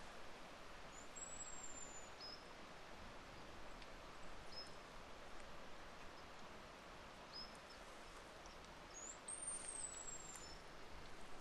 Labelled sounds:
Barred Fruiteater (Pipreola arcuata)
- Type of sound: song